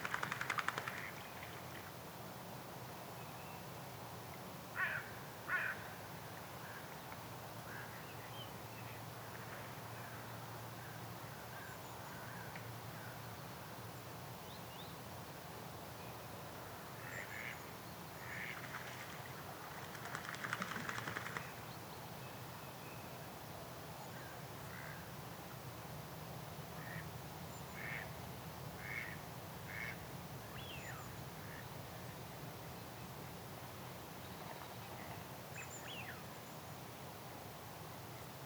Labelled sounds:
Eurasian Wigeon (Mareca penelope)